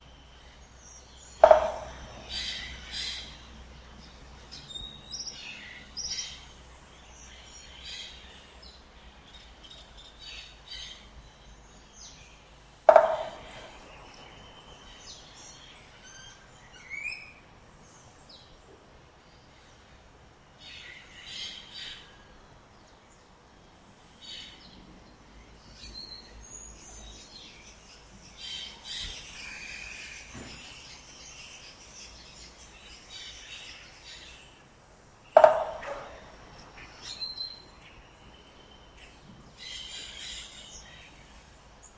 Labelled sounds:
Pale-billed Woodpecker (Campephilus guatemalensis)
- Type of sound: drumming
- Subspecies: guatemalensis
- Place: CATIE campus, Turrialba, Costa Rica
- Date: 2010-03-15 06:02
- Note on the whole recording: Double-rap. Natural interval